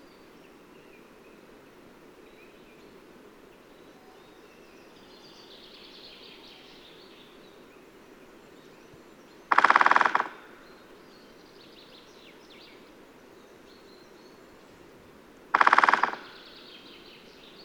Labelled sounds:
Great Spotted Woodpecker (Dendrocopos major)
- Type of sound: drumming